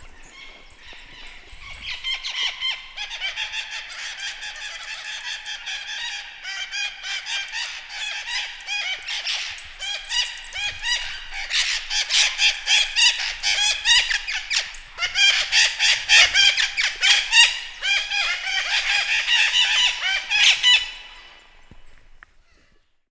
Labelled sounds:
Cuban Amazon (Amazona leucocephala)